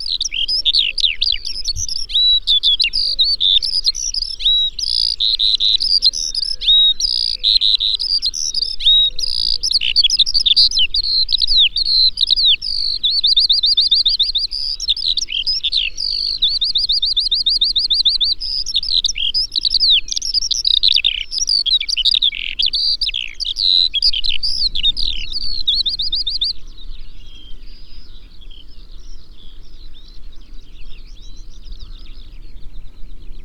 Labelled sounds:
Eurasian Skylark (Alauda arvensis)
- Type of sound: song